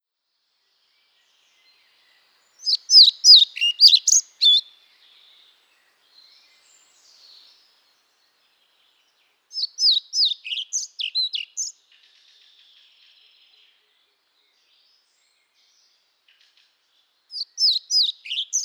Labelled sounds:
European Pied Flycatcher (Ficedula hypoleuca)
- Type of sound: song
- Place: Tartu, Tartu City, Tartu maakond, Estonia
- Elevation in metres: 60
- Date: 2021-06-05 10:00